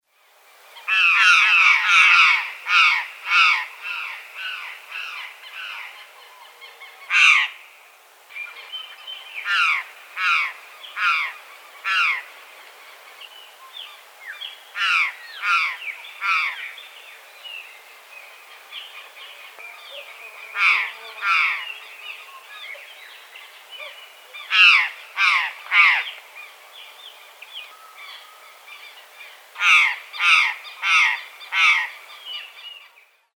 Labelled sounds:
Curl-crested Jay (Cyanocorax cristatellus)
- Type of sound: song
- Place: Laguna Blanca, San Pedro, Paraguay
- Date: 2000-06-11